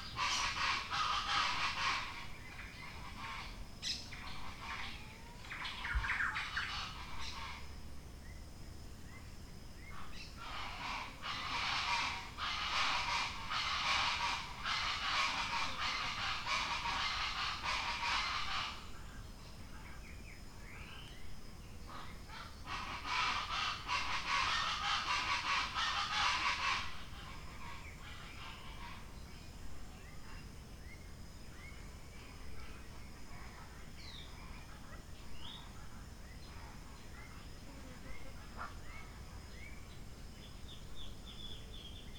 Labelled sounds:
Chaco Chachalaca (Ortalis canicollis)
- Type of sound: call